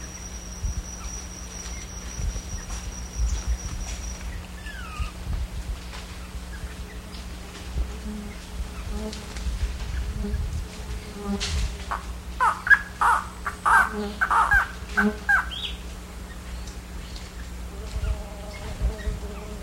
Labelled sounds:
Manu Antbird (Cercomacra manu)
- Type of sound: song